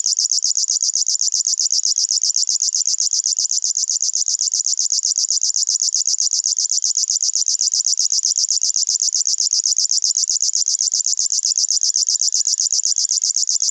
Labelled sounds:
River Warbler (Locustella fluviatilis)
- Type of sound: song